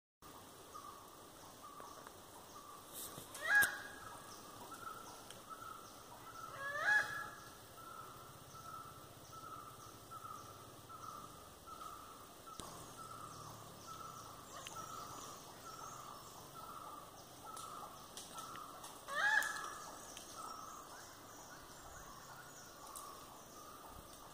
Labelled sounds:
Malabar Grey Hornbill (Ocyceros griseus)
- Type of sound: call
- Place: Dandeli, Uttara Kannada, Karnataka, India
- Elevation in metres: 200
- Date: 2015-03-06 10:18